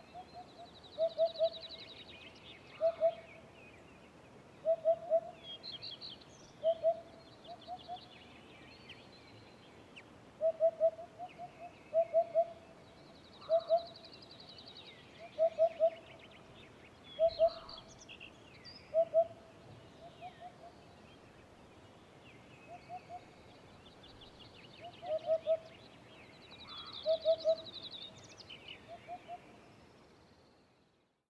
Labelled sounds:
Eurasian Hoopoe (Upupa epops)
- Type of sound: song